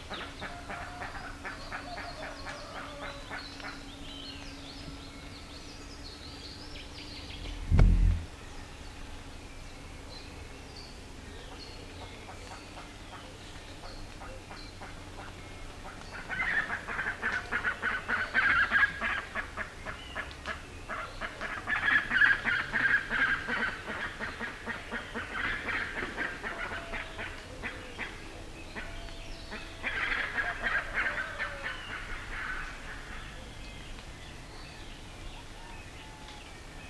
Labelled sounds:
Andean Guan (Penelope montagnii)
- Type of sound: call